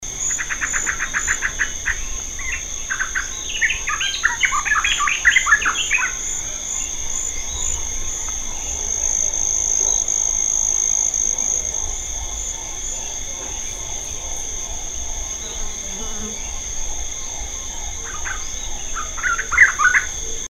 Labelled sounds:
Little Greenbul (Eurillas virens)
- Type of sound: call, song
- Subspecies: virens
- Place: Mount Kupe, Max's Trail, Nyasoso, Cameroon
- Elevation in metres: 1100
- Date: 2012-03-31